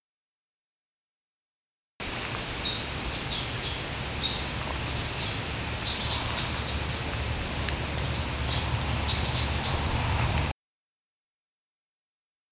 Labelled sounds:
Cetti's Warbler (Cettia cetti)
- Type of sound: song
- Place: Santiago (near Tavira), Tavira, Faro, Portugal
- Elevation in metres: 10
- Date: 2018-09-13 11:35